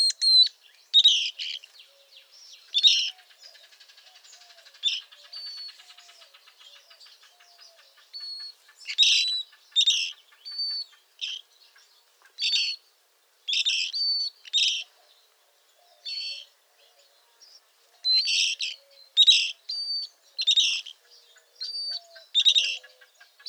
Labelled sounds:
Northern Beardless Tyrannulet (Camptostoma imberbe)